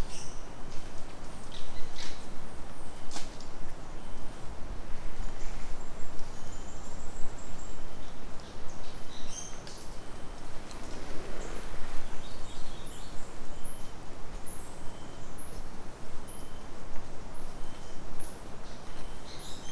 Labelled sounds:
Crested Ant Tanager (Habia cristata)
- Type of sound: song